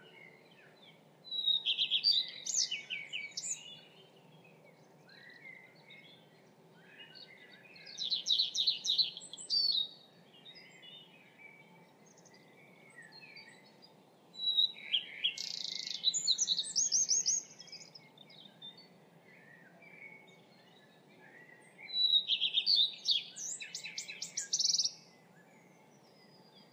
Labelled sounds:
Common Redstart (Phoenicurus phoenicurus)
- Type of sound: song